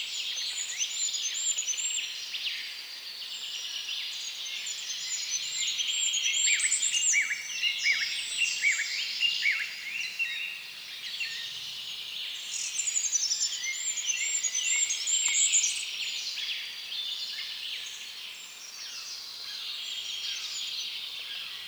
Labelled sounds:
Goldcrest (Regulus regulus)
- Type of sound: song